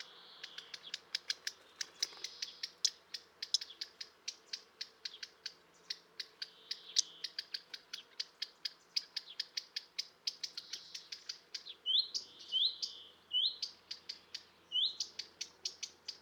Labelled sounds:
Common Redstart (Phoenicurus phoenicurus)
- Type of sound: begging call